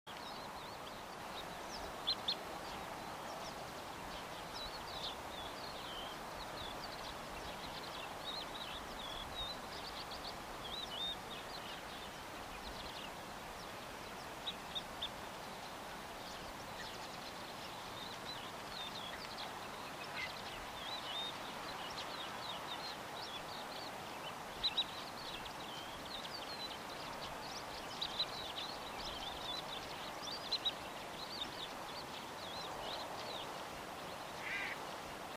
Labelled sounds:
Black-winged Stilt (Himantopus himantopus)
- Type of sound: call
- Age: juvenile
- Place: corredor del guadaíra, sevilla, andalucía, Spain
- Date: 2015-09-20
- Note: El río Guadaira no es demasiado grande pero sin embargo es un importante corredor migratorio para los paseriformes migratorios. La vegetación que lo rodea es principalemtente de tarays, y más allá hay algunos eriales y cultivos de anuales, además de algunos restos de bosque de ribera